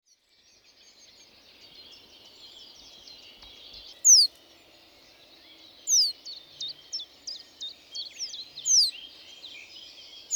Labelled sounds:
Common Reed Bunting (Emberiza schoeniclus)
- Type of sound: alarm call
- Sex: female
- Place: La Ferté-Beauharnais, Loir-et-Cher, Centre, France
- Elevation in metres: 100
- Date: 1993-05-21 10:00